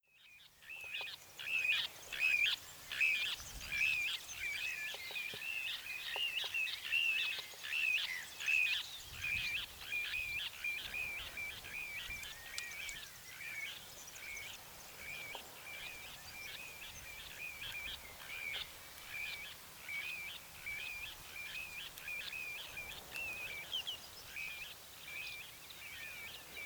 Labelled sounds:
Little Ringed Plover (Charadrius dubius)
- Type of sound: display flight
- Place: Foce del Tordino, TE, Italy
- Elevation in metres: 0
- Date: 2017-05-23 14:00
- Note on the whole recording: A pair in flight display, back and forth along the riverbank, more than an hour of display with few stops of just few dozen of seconds each. Closer to the mic at the beginning then at 0:54, 1:20, 1:30, 2:02, 2:46 and 2:56